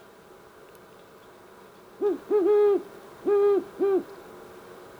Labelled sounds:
Great Horned Owl (Bubo virginianus)
- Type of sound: song
- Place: Lafayette, Boulder, Colorado, United States
- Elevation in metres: 1600
- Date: 2016-12-01 03:39
- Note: This is a female Great Horned Owl singing in the residential neighborhood just west of Greenlee Preserve